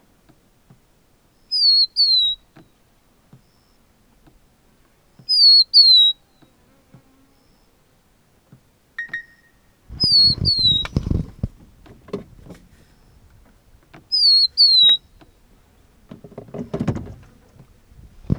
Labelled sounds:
Rufous-naped Lark (Mirafra africana)
- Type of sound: call